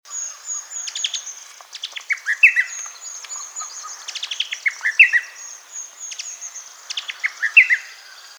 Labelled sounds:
Archbold's Newtonia (Newtonia archboldi)
- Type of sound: song
- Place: Ifaty, Moosa park, Madagascar
- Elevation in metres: 10
- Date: 2012-11-08